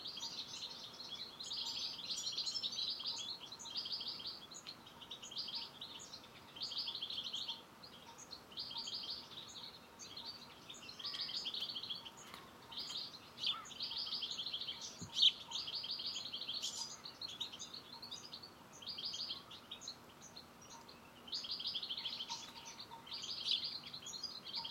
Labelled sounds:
House Sparrow (Passer domesticus)